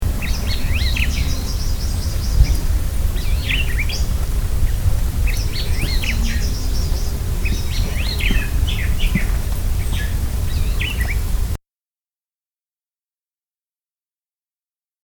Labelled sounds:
Slaty Vireo (Vireo brevipennis)
- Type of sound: song
- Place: MEX OAX MONTE ALBAN, Mexico
- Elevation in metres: 1850
- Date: 2010-09-05